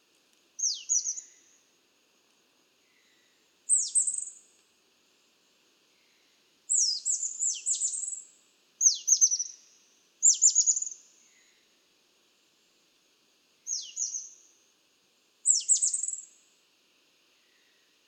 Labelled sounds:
White-throated Manakin (Corapipo gutturalis)
- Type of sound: song